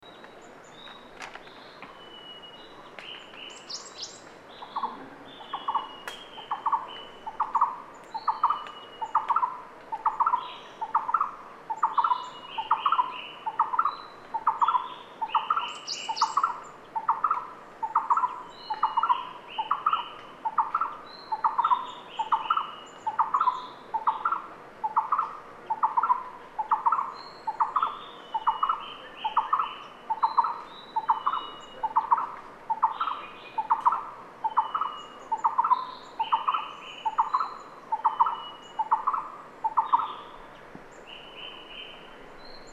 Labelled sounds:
Black-browed Barbet (Psilopogon oorti)
- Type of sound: song
- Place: Mount Kerinci, West Sumatra, Sumatra, Indonesia
- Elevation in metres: 2000
- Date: 2016-07-04 11:00